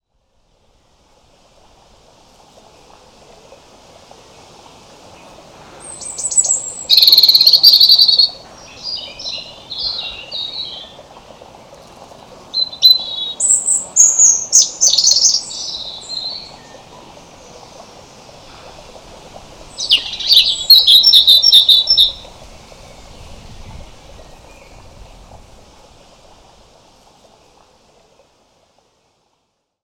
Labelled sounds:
European Robin (Erithacus rubecula)
- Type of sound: song
- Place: Bocchigliero, Province of Cosenza, Calabria, Italy
- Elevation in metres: 650
- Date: 2022-05-28 18:39